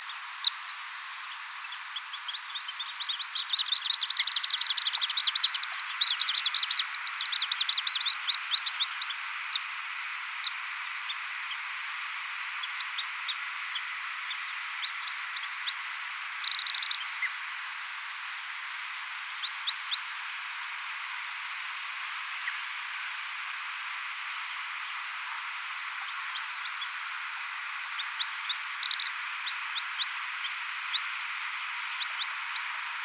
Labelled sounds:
Little Stint (Calidris minuta)
- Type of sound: call, flight call
- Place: Lady's Mile, Akrotiri, Limassol, Cyprus
- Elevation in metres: 0
- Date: 2016-07-27 08:00
- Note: calls of a flock of birds in flight and on the ground